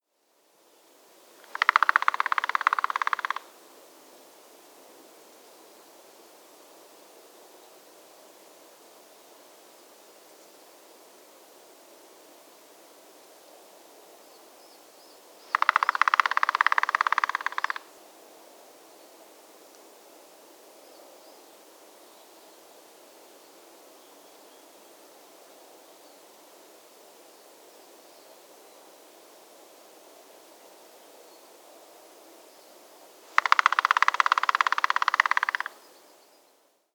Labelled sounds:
Black Woodpecker (Dryocopus martius)
- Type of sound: drumming
- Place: Tromsdalen, Verdal, Nord-Trøndelag, Norway
- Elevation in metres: 260
- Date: 2016-02-09 13:00